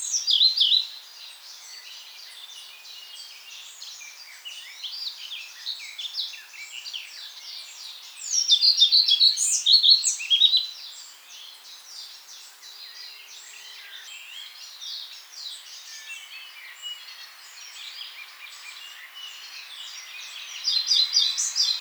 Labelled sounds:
European Pied Flycatcher (Ficedula hypoleuca)
- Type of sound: song